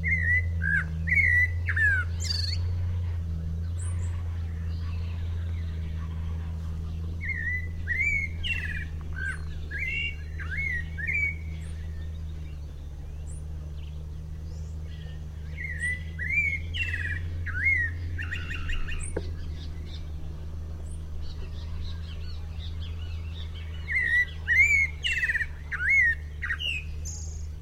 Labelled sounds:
Rufous-backed Thrush (Turdus rufopalliatus)
- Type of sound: song